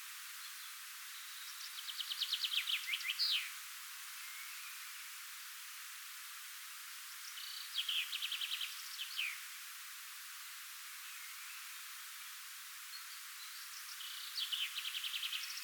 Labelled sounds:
Common Chaffinch (Fringilla coelebs)
- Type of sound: song